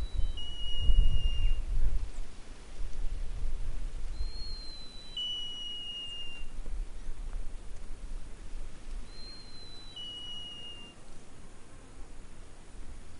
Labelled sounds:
Great Black Hawk (Buteogallus urubitinga)
- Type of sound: call